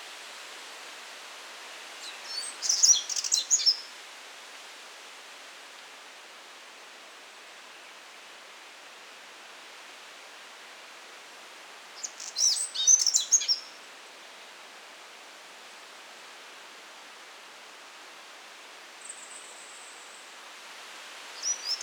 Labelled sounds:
Reunion Stonechat (Saxicola tectes)
- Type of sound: song